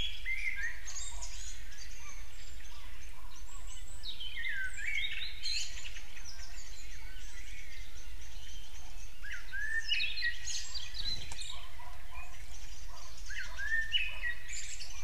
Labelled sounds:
Common Blackbird (Turdus merula)
- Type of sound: song